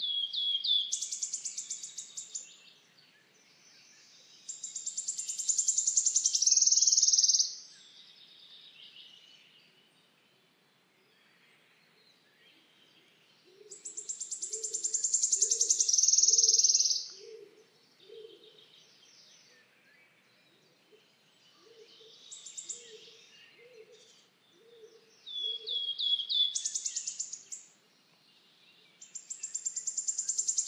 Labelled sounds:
Wood Warbler (Phylloscopus sibilatrix)
- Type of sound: song
- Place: Ziskensee (near Grunow-Dammendorf), Brandenburg, Germany
- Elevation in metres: 100
- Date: 2021-06-01 06:06